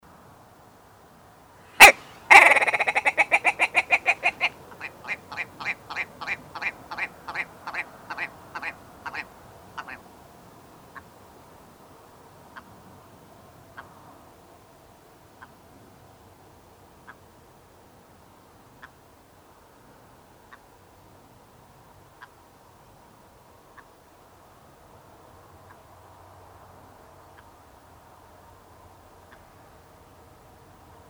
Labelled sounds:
Willow Ptarmigan (Lagopus lagopus)
- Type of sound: call
- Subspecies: scotica
- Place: Isle of Skye Quarry, Holmfirth, West Yorkshire, England, United Kingdom
- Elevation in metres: 440
- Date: 2019-10-14 08:00